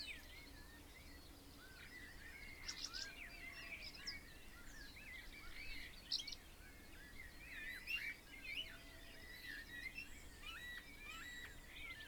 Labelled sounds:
Common Blackbird (Turdus merula)
- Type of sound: song, subsong
- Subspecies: merula
- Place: Ryedale District (near Helperthorpe), North Yorkshire, England, United Kingdom
- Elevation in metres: 80
- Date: 2020-04-26 04:48